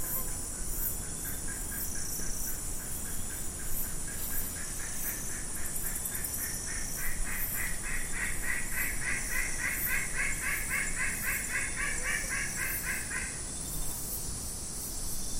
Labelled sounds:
Red-necked Crake (Rallina tricolor)
- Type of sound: call
- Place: Near Desa Mira, East Morotai, Morotai Island, North Maluku, Indonesia
- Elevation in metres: 20
- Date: 2014-07-04 18:01
- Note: Same bird as XC194819, after playback of its own call. Bird not seen, identified by comparison with other xeno-canto recordings. Apparently the first record of Rallina tricolor for Morotai